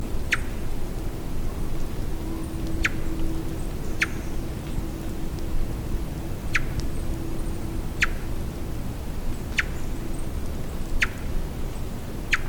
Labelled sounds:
Varied Thrush (Ixoreus naevius)
- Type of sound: call
- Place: Olympia, Thurston County, Washington, United States
- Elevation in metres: 50
- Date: 2014-10-08 14:30
- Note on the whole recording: "Chuck" call